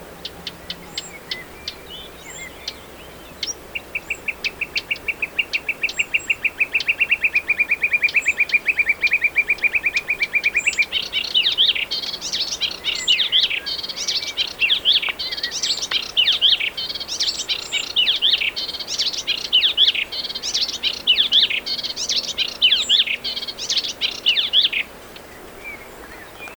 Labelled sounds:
Melodious Warbler (Hippolais polyglotta)
- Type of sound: song